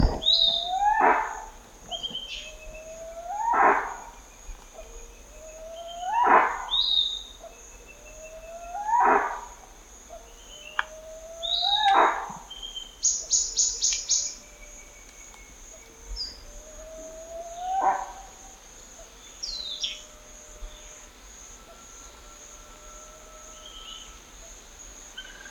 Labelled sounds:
Spix's Guan (Penelope jacquacu)
- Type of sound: alarm call, call
- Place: Palestina, Baures, Itenez, Beni Department, Bolivia
- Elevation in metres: 170
- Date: 2020-11-03 15:49
- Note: in background an unknown